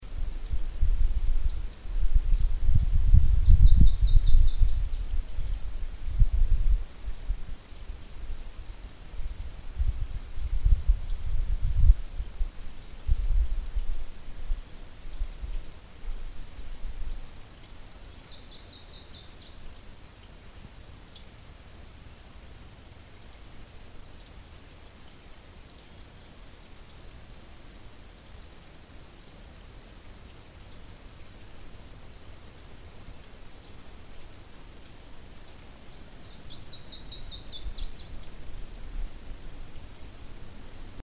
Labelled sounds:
Virginia's Warbler (Leiothlypis virginiae)
- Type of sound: song
- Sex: male
- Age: adult
- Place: Mount Ord, Maricopa County, Arizona, United States
- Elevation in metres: 1700
- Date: 2019-04-13 09:30
- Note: Three songs from a singing male